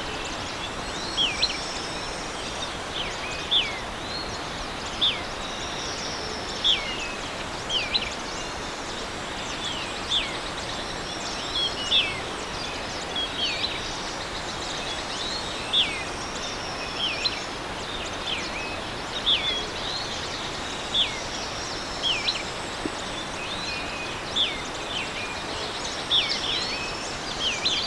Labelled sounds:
Euler's Flycatcher (Lathrotriccus euleri)
- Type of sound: dawnsong